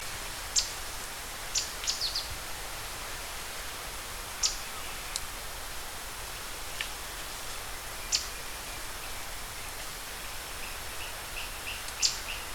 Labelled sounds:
Streak-capped Antwren (Terenura maculata)
- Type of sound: call
- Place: Intervales National Park, Sao Paulo, Brazil
- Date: 2004-08-05 11:30
- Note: ID certainty 100%. (Archiv. tape 331 side A track 42 seq. B)